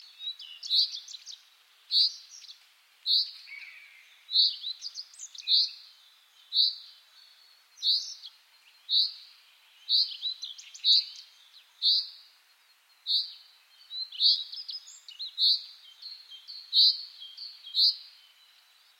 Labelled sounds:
Common Chaffinch (Fringilla coelebs)
- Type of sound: call
- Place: Feltre, Belluno, Veneto, Italy
- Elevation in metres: 220
- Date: 2015-05-02 10:00